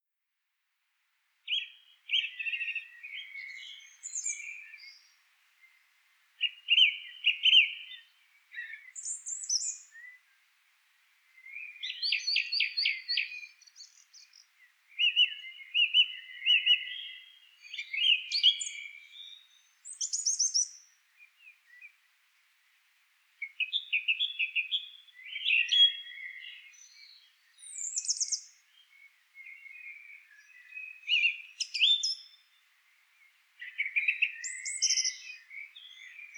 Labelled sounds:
Song Thrush (Turdus philomelos)
- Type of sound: song
- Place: Detmold, Lippe, Nordrhein-Westfalen, Germany
- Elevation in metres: 130
- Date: 2017-05-24 21:34